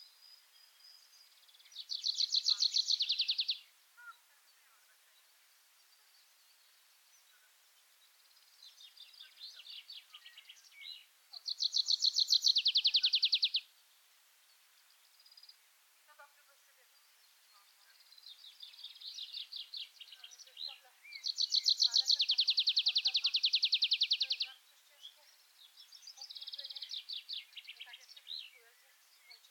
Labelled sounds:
Tree Pipit (Anthus trivialis)
- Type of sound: song